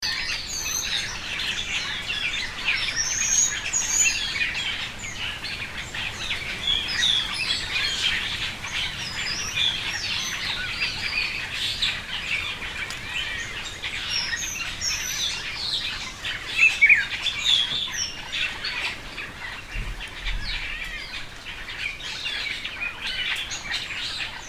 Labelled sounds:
Greater Blue-eared Starling (Lamprotornis chalybaeus)
- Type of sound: call
- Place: South Luangwa National Park Home, Zambia
- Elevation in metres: 510
- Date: 2007-08-19 10:15
- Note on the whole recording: Large flock feeding on fruits in African Ebony